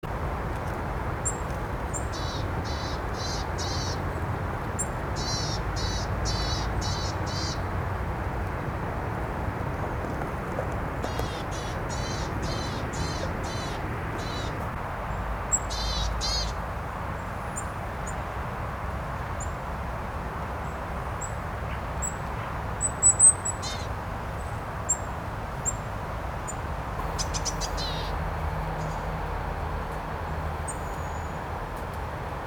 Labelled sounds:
Willow Tit (Poecile montanus)
- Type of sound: call
- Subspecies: borealis
- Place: Cheboksary, gorod Cheboksary, Республика Чувашская - Чувашия, Russian Federation
- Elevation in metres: 190
- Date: 2013-10-17 15:00